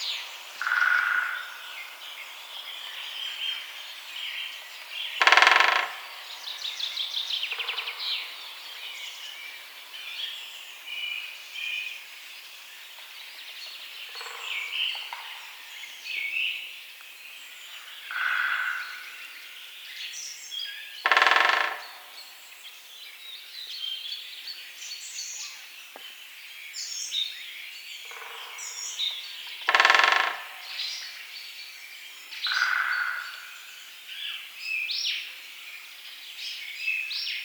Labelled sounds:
Great Spotted Woodpecker (Dendrocopos major)